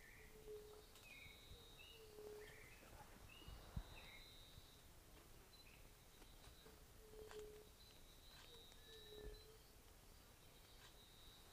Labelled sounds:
Pale-crested Woodpecker (Celeus lugubris)